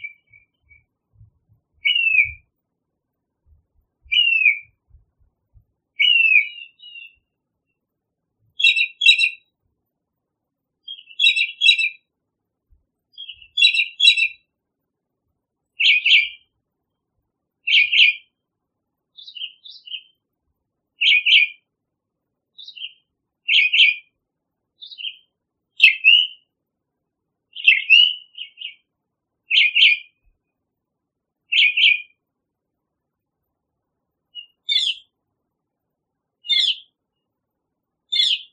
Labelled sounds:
Northern Mockingbird (Mimus polyglottos)
- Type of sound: call